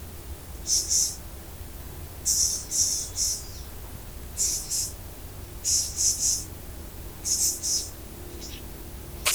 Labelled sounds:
House Wren (Troglodytes aedon)
- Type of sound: call
- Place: Zoológico San José, San Cristóbal de las Casas, Chiapas, Mexico
- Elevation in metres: 2400
- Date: 2021-08-30 09:30